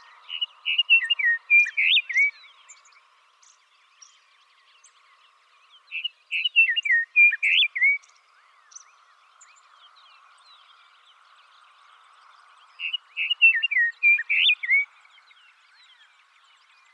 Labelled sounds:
Scott's Oriole (Icterus parisorum)
- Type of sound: dawn song